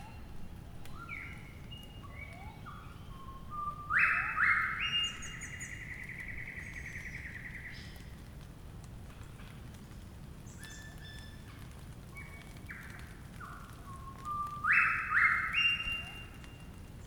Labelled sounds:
Albert's Lyrebird (Menura alberti)